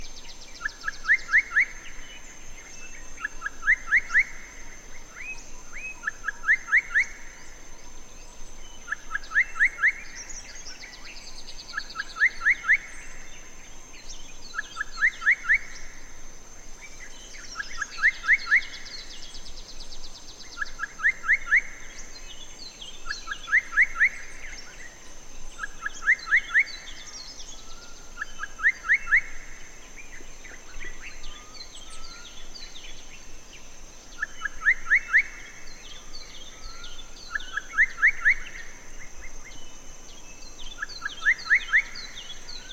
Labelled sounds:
Doherty's Bushshrike (Telophorus dohertyi)
- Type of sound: song
- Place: Itombwe Mountains, Kangala Forest, Congo (Democratic Republic)
- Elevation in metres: 2250
- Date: 2012-04-10